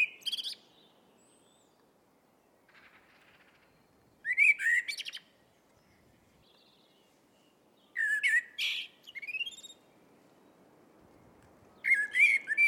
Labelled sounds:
Common Blackbird (Turdus merula)
- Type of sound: song